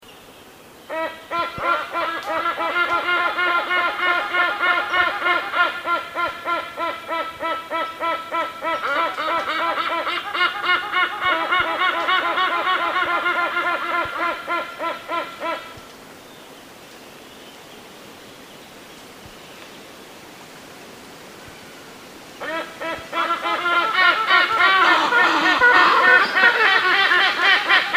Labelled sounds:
Silvery-cheeked Hornbill (Bycanistes brevis)
- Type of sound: call
- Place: Taita Hills, Chawia Forest, Kenya
- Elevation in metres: 1600
- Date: 2009-06-26